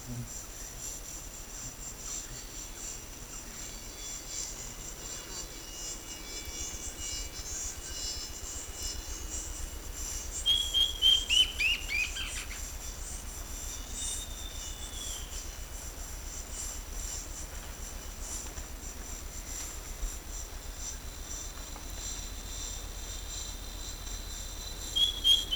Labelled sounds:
Southern Chestnut-tailed Antbird (Sciaphylax hemimelaena)
- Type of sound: song